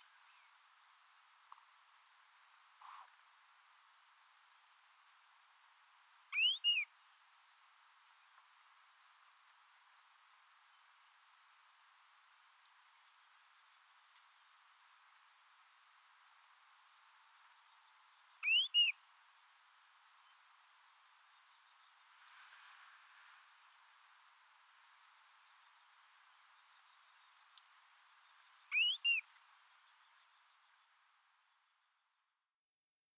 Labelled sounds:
Black-billed Shrike-Tyrant (Agriornis montanus)
- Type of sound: song